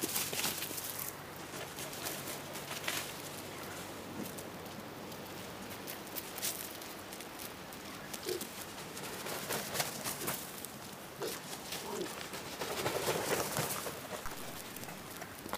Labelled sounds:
Black Vulture (Coragyps atratus)
- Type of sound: call